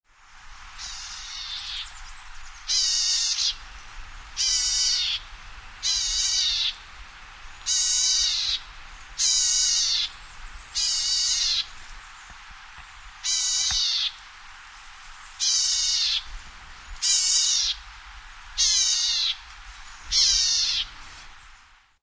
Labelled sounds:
House Wren (Troglodytes aedon)
- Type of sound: alarm call
- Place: Colombia Bogota, Quebrada la Vieja, Colombia
- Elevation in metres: 2800
- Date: 2002-12-12 08:00